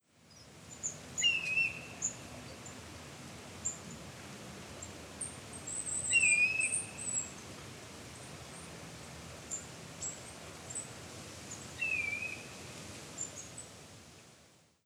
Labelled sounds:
Grey Plover (Pluvialis squatarola)
- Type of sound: flight call
- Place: Sönnerstgrundet, Umeå, Västerbottens län, Sweden
- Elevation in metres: 0
- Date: 2022-08-21 07:00